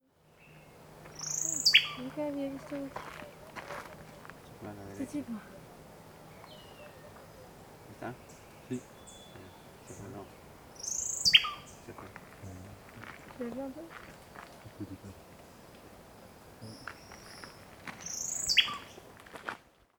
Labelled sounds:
Bay Wren (Cantorchilus nigricapillus)
- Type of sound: call
- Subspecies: nigricapillus
- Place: Milpe, Pichincha, Ecuador
- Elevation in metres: 1200
- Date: 2013-11-07 09:00